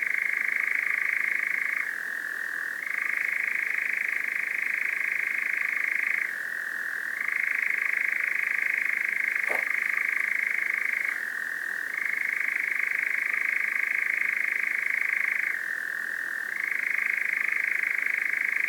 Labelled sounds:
European Nightjar (Caprimulgus europaeus)
- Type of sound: song